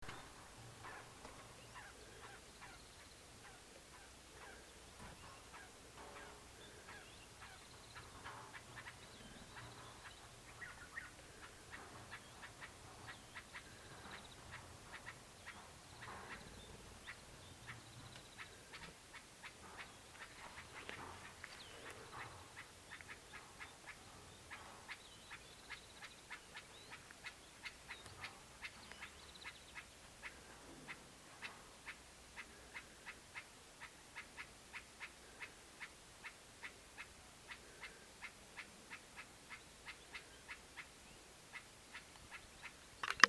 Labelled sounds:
White-spectacled Bulbul (Pycnonotus xanthopygos)
- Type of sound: alarm call
- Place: Abha, Aseer Province, Saudi Arabia
- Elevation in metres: 2600
- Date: 2020-01-04 07:30